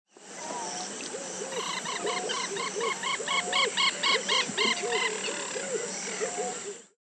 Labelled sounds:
African Jacana (Actophilornis africanus)
- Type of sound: call
- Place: Nylsvley Nature Reserve, Limpopo, South Africa
- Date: 2013-02-02 18:00